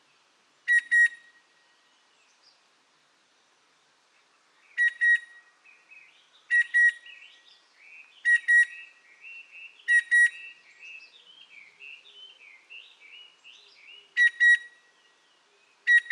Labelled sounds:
Chestnut-winged Cuckoo (Clamator coromandus)